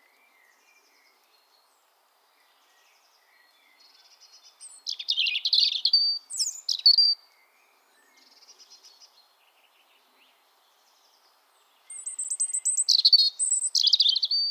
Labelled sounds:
European Robin (Erithacus rubecula)
- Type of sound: song